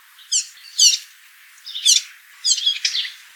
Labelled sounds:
Eurasian Blackcap (Sylvia atricapilla)
- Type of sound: call, nasal call
- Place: Montferrier-sur-Lez, Hérault, Occitanie, France
- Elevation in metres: 70
- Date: 2017-03-01 08:00